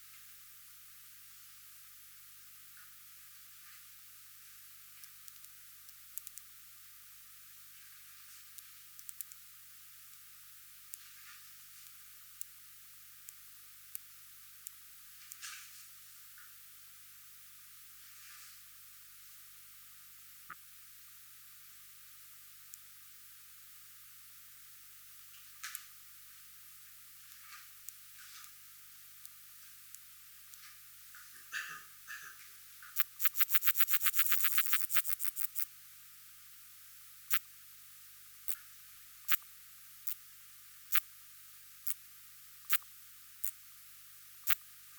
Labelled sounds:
Sickle-bearing Bush-cricket (Phaneroptera falcata)
- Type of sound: calling song